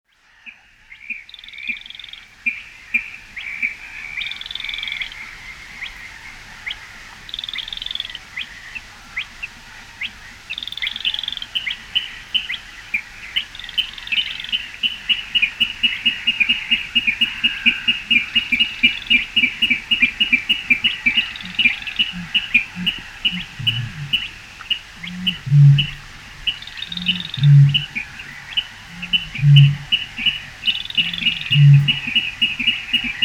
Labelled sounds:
Baillon's Crake (Zapornia pusilla)
- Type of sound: song
- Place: Lille Vildmose, Aalborg Municipality, North Denmark Region, Denmark
- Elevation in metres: 10
- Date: 2015-06-03 23:30
- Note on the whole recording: A rare visitor to Denmark